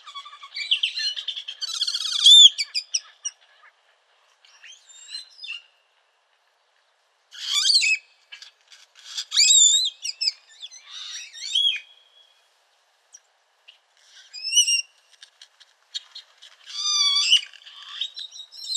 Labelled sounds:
Great-tailed Grackle (Quiscalus mexicanus)